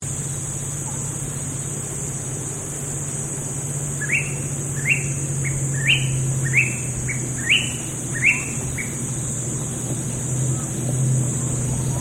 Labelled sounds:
Tawny-breasted Honeyeater (Xanthotis flaviventer)
- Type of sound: song
- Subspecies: saturatior
- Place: East Levee, Freeport, Papua, Indonesia
- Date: 2002-04-09 08:15